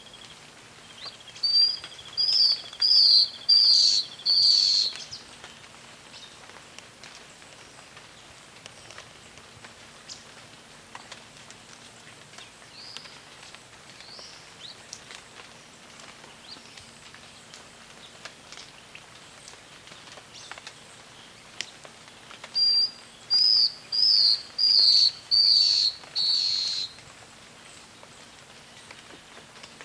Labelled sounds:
Scaled Antbird (Drymophila squamata)
- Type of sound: song